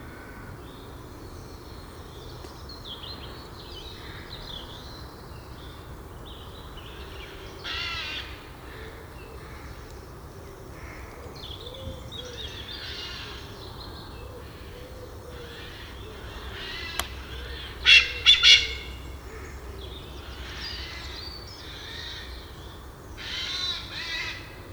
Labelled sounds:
Lady Amherst's Pheasant (Chrysolophus amherstiae)
- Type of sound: call